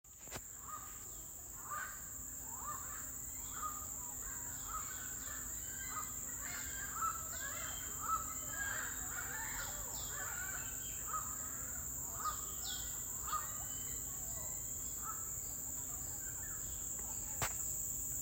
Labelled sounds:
Grey-headed Fish Eagle (Haliaeetus ichthyaetus)
- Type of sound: call
- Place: Singapore Botanic Gardens, Singapore
- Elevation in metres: 20
- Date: 2021-06-15 10:30